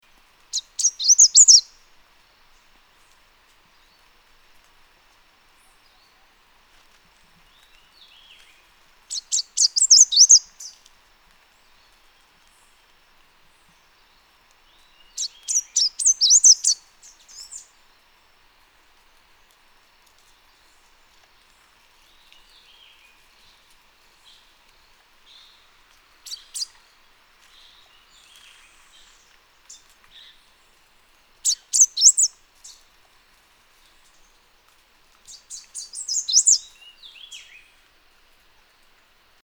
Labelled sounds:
Chestnut-capped Warbler (Basileuterus delattrii)
- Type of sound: song
- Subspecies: mesochrysus
- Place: Estación Biológica Las Cruces, San Vito de Coto Brus, Puntarenas, Costa Rica
- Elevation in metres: 1300
- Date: 2011-02-08 08:15